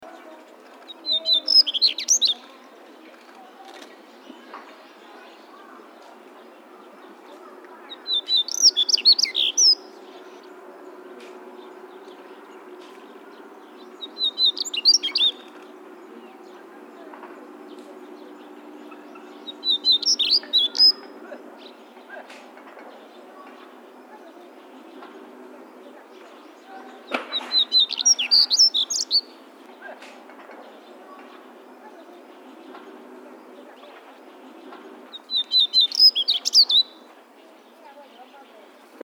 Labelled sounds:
Daurian Redstart (Phoenicurus auroreus)
- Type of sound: song
- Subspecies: leucopterus
- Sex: male
- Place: fields north of Changqing town, Shaanxi, China
- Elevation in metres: 1150
- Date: 2012-06-23 16:00